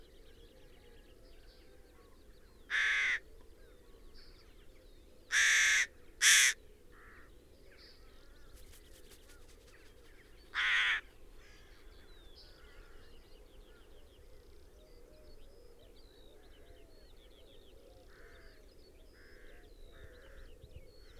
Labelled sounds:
Carrion Crow (Corvus corone)
- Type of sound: call, flight call
- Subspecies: corone
- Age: juvenile
- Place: Ryedale District, (near Helperthorpe), North Yorkshire, England, United Kingdom
- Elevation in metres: 80
- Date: 2019-06-22 07:17